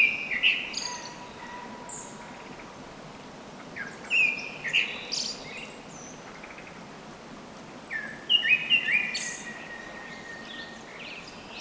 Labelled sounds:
Grey-backed Thrush (Turdus hortulorum)